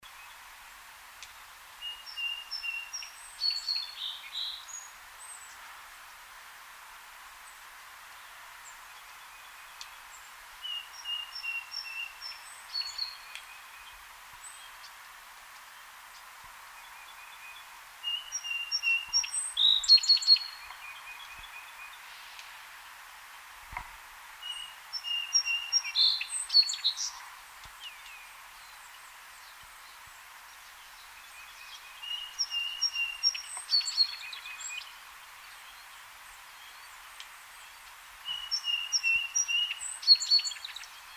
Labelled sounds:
Song Sparrow (Melospiza melodia)
- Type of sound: song
- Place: Riviera Rd, backyard, United States
- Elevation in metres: 320
- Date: 2015-02-09